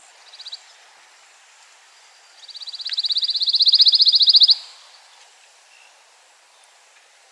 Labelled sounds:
Pine Warbler (Setophaga pinus)
- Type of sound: song
- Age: adult
- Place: Sebastian River Preserve, Brevard County, Florida, United States
- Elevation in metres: 10
- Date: 2022-03-10 09:09
- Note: Bird in open palmetto/grass Florida prairie habitat